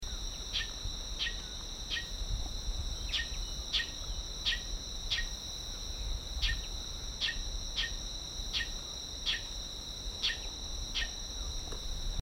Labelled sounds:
Northern Fantail (Rhipidura rufiventris)
- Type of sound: scold
- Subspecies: gularis
- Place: Lae, Morobe Province, Papua New Guinea
- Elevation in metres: 20
- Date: 1996-08-16
- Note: Deforested area on the other side of the airport. Reference: NG6-7: 1:17-2:20